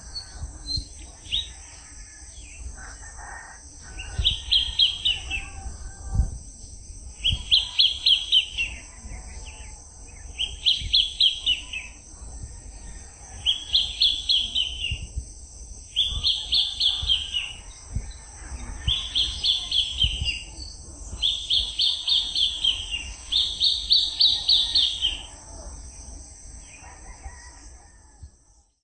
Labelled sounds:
Philippine Hawk-Cuckoo (Hierococcyx pectoralis)
- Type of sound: song